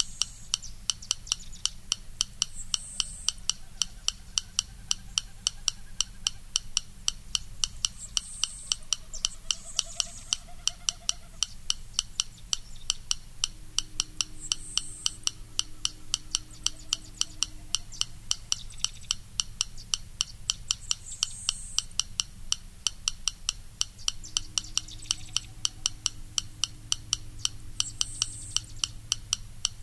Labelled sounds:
Yellow Rail (Coturnicops noveboracensis)
- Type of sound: song